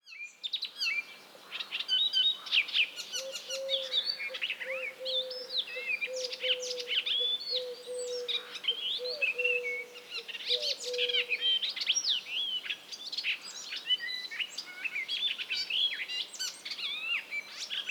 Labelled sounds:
Icterine Warbler (Hippolais icterina)
- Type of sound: song
- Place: Gmina Goniądz (near Wroceń), Powiat moniecki, Podlaskie, Poland
- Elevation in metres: 120
- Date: 2021-07-15 05:15